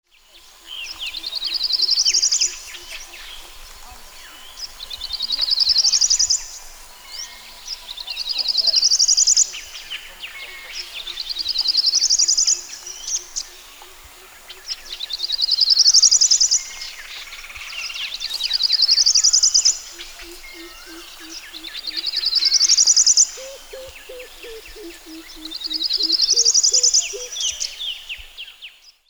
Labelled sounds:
Grey-breasted Prinia (Prinia hodgsonii)
- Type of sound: song
- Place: Tmat Boey, Preah Vihear Province, Cambodia
- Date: 2009-02-22